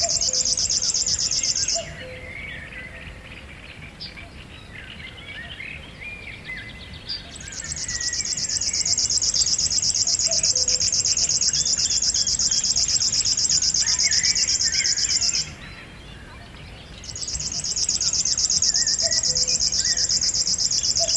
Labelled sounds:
River Warbler (Locustella fluviatilis)
- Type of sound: song